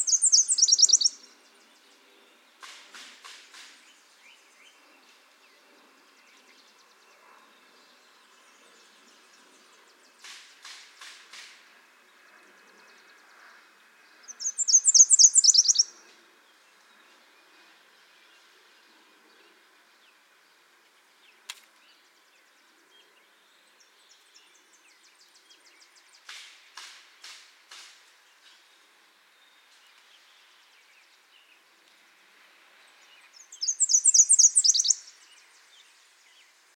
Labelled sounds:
Nashville Warbler (Leiothlypis ruficapilla)
- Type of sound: song